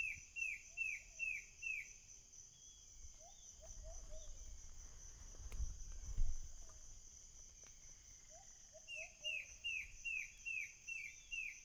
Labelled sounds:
Black-headed Antbird (Percnostola rufifrons)
- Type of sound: song